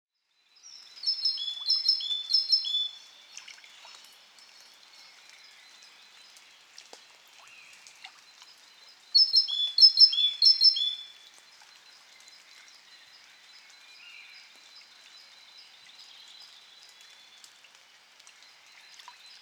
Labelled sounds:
Great Tit (Parus major)
- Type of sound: song
- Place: Angliers, Charente-Maritime, Nouvelle-Aquitaine, France
- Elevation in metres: 0
- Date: 2024-04-29 20:00